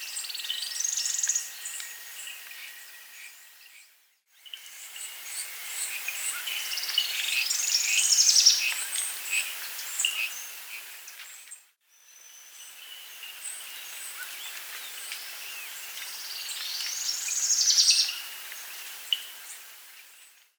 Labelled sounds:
Citrine Warbler (Myiothlypis luteoviridis)
- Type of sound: song